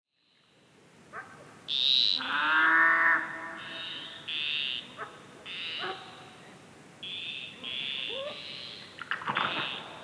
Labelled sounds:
Maned Duck (Chenonetta jubata)
- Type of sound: call, song
- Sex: male
- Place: Gilgai Wetland, Pilliga, New South Wales, Australia
- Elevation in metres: 220
- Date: 2020-06-28 04:30
- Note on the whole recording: Male and female calling at night. Male is the deeper, more strident call, female is the softer nasal calls